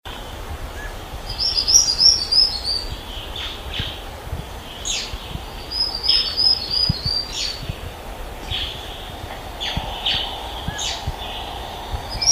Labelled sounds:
White-bibbed Antbird (Myrmoderus loricatus)
- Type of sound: song
- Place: Vassouras - RJ, Brazil
- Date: 2007-09-01 11:30
- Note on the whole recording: Hotel Galo Vermelho area